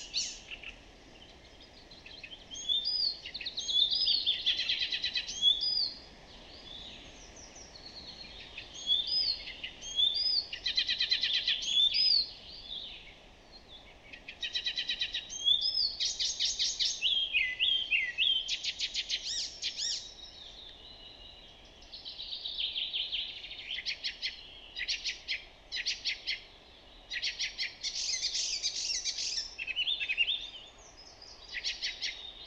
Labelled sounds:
Icterine Warbler (Hippolais icterina)
- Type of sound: song